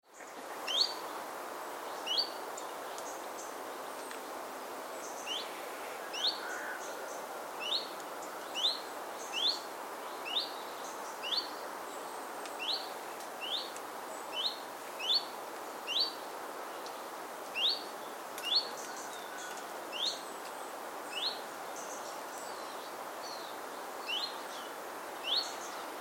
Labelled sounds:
Common Chiffchaff (Phylloscopus collybita)
- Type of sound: call
- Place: Veiga da Cruz, Brañas de Laíño, Dodro, A Coruña, Galicia, Spain
- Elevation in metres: 0
- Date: 2021-10-19 11:30